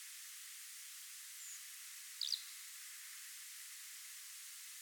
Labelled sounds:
Eurasian Skylark (Alauda arvensis)
- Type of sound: flight call
- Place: Maarn, Utrechtse Heuvelrug, Utrecht, Netherlands
- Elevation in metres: 10
- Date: 2018-10-19 00:30